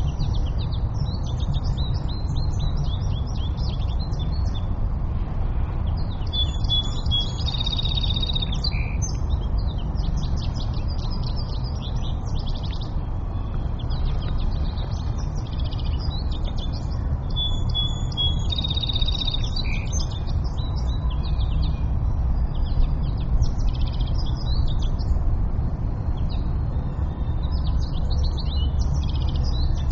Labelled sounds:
Song Sparrow (Melospiza melodia)
- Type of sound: song